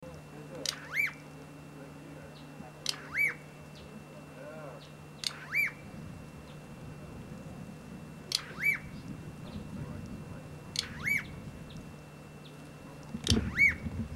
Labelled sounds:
Black-backed Puffback (Dryoscopus cubla)
- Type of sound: call
- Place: Ezemvelo NR Gauteng, South Africa
- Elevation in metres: 1300
- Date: 2004-09-29 10:00
- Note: Calling from a tree